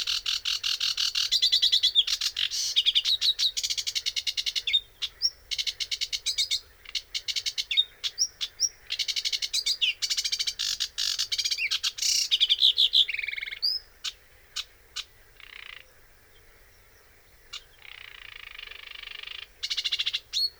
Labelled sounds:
Sedge Warbler (Acrocephalus schoenobaenus)
- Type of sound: song